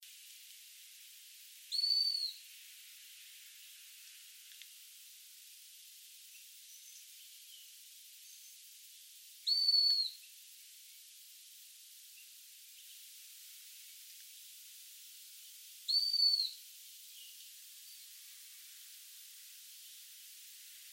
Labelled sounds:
Patagonian Tyrant (Colorhamphus parvirostris)
- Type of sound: call
- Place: Estación Biológica Senda Darwin, Chiloé, Los Lagos, Chile
- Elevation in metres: 30
- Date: 2015-04-23 08:00